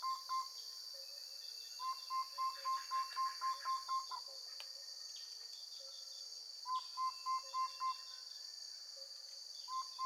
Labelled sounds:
White-spotted Flufftail (Sarothrura pulchra)
- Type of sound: song